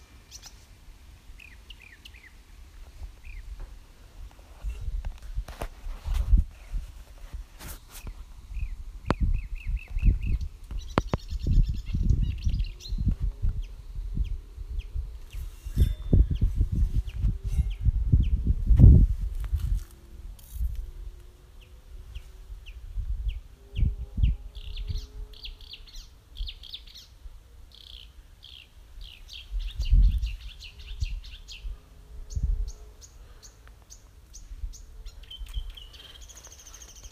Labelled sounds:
Marsh Warbler (Acrocephalus palustris)
- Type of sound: song